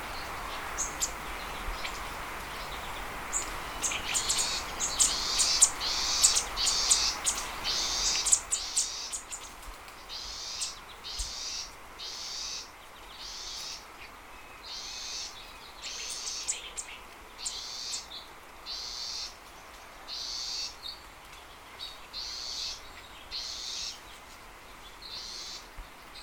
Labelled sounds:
American Yellow Warbler (Setophaga aestiva)
- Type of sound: call